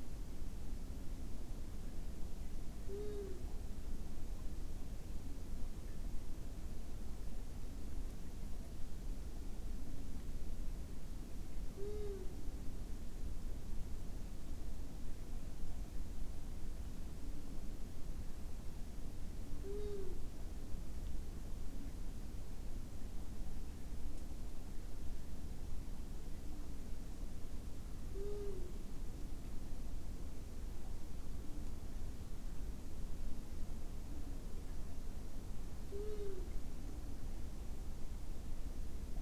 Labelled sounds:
Long-eared Owl (Asio otus)